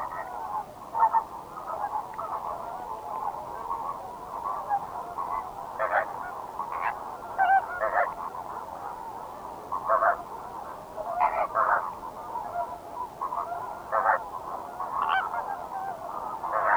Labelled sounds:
Greater Flamingo (Phoenicopterus roseus)
- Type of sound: call